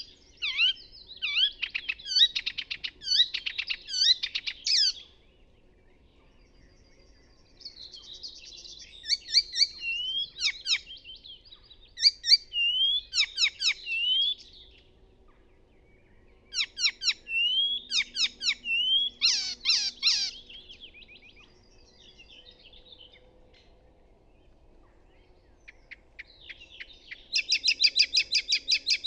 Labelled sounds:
Icterine Warbler (Hippolais icterina)